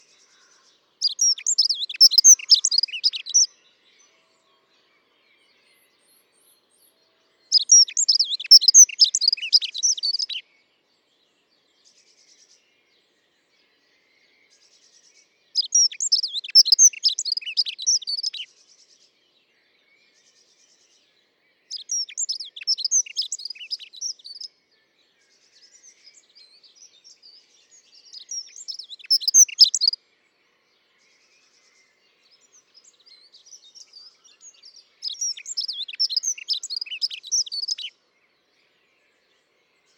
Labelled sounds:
Dunnock (Prunella modularis)
- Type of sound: song
- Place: Wageningen, Wageningen, Gelderland, Netherlands
- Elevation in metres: 10
- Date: 2017-04-09 06:30
- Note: Recording filtered at 900 Hz, 6db